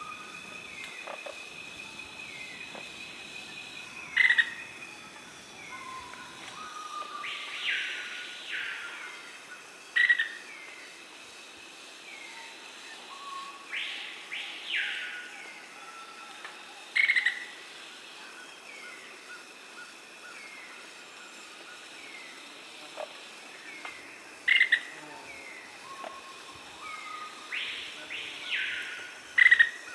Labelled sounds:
Flammulated Bamboo Tyrant (Hemitriccus flammulatus)